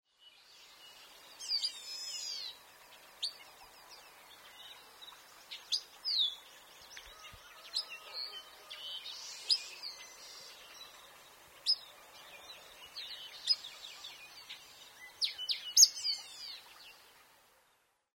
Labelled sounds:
Yellow-winged Blackbird (Agelasticus thilius)
- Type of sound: song
- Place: Wetland Batuco, Batuco, Región Metropolitana, Chile
- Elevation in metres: 490
- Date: 2007-12-02 08:00